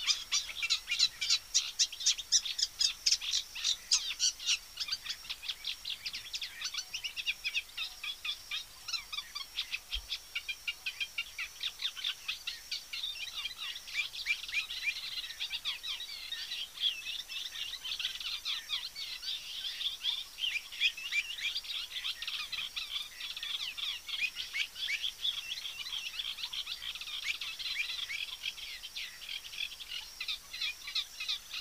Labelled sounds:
African Reed Warbler (Acrocephalus baeticatus)
- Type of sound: song